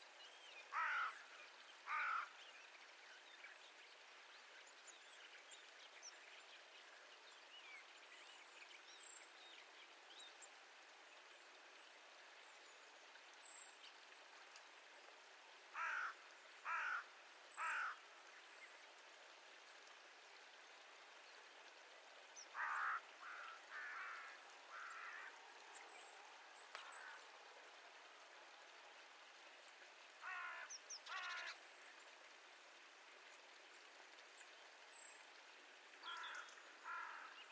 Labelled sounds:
Carrion Crow (Corvus corone)